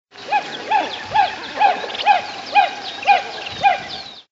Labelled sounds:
Red-gartered Coot (Fulica armillata)
- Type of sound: song
- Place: Saladillo, Buenos Aires, Argentina